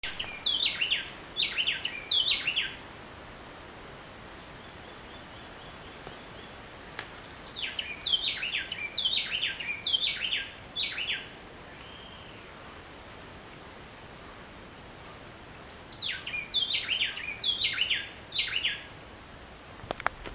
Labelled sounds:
Buff-breasted Wren (Cantorchilus leucotis)
- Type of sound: song
- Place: vereda El Delirio, Orocue, Casanare, Colombia
- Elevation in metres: 140
- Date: 2012-02-20 15:46